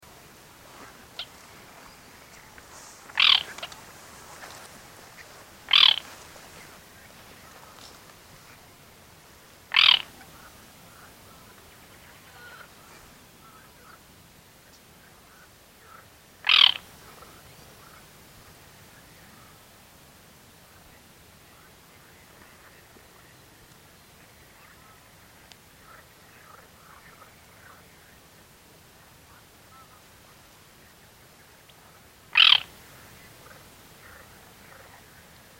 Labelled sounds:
Baillon's Crake (Zapornia pusilla)
- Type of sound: song
- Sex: female
- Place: Werkendam, Werkendam, Noord-Brabant, Netherlands
- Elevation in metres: 0
- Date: 2016-05-12 23:00
- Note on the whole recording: Sound of unpaired female according to The Sound Approach 2012